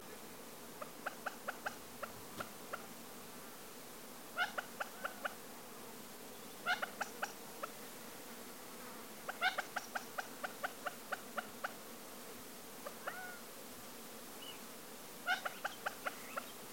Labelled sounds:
Gambel's Quail (Callipepla gambelii)
- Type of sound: alarm call
- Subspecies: gambelii
- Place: Harquahala Mountain, Arizona, United States
- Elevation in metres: 1100
- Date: 2014-03-22 10:00